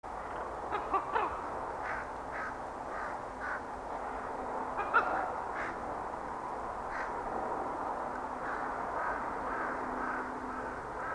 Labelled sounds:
Northern Raven (Corvus corax)
- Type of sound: flight call
- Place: Noyabrsk, Gorod Noyabr'sk, Yamalo-Nenetskiy, Russian Federation
- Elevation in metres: 100
- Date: 2018-05-25 04:30